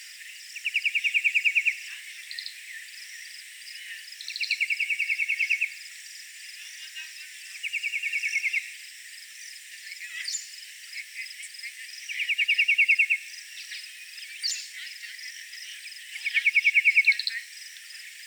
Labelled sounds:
Grey-capped Warbler (Eminia lepida)
- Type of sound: song
- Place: Nairobi National Park (near Nairobi), Nairobi, Kenya
- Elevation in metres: 1600
- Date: 2022-04-23 17:00
- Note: 5 strophes of song